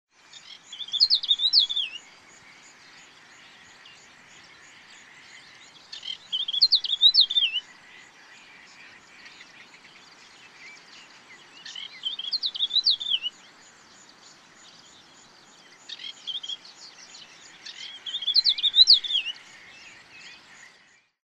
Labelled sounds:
Northern Crombec (Sylvietta brachyura)
- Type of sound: song
- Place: Kombo South, West Coast Region, Gambia
- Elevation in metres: 10
- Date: 2018-06-27 07:00